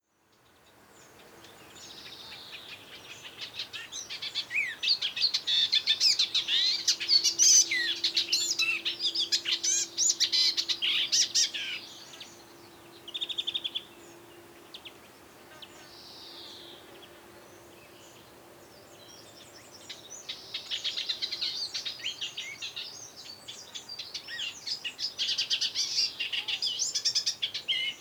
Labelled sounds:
Western Olivaceous Warbler (Iduna opaca)
- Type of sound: song
- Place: Mateur, Bizerte, Tunisia
- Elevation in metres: 0
- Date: 2015-05-12 08:30
- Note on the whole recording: High-pass filtered (1000hz, 6dB)